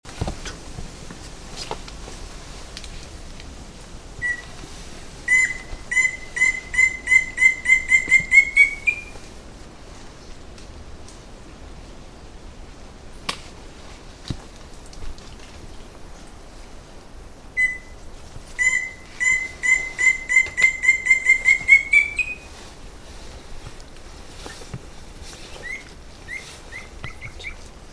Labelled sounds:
Chestnut-naped Antpitta (Grallaria nuchalis)
- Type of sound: song
- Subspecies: ruficeps
- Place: RNA El Colibrí del Sol, Páramo de Frontino, Antioquia, Colombia
- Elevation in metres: 3500
- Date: 2016-04-16 13:00
- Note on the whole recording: Two birds, presumably a fair, foraging and occasionally singing